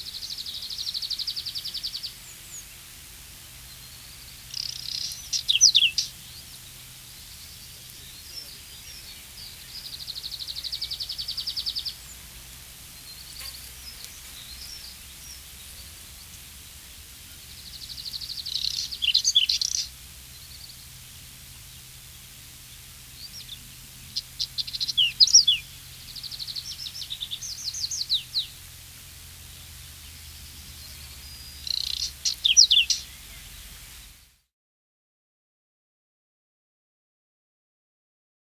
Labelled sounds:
Whinchat (Saxicola rubetra)
- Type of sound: song